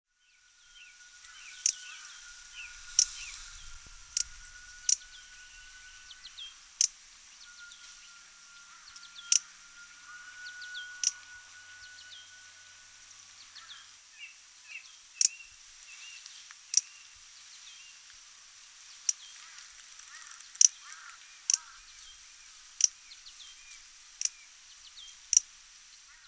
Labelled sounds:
Hume's Bush Warbler (Horornis brunnescens)
- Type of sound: call
- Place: Pele La, Bhutan
- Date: 2007-04-16